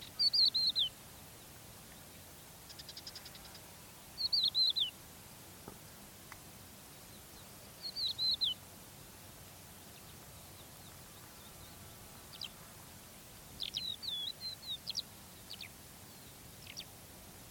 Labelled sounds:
Crested Lark (Galerida cristata)
- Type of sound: call, flight call
- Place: Arrondissement d'Arles (near Saint-Martin-de-Crau), Bouches-du-Rhone, Provence-Alpes-Côte d'Azur, France
- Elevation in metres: 20
- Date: 2023-10-09 11:00